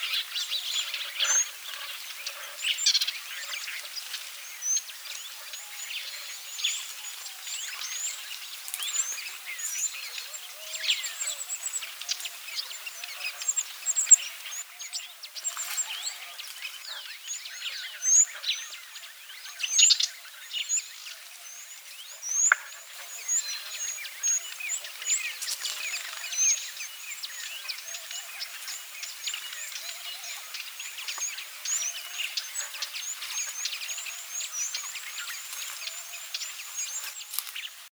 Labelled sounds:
Small Minivet (Pericrocotus cinnamomeus)
- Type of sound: call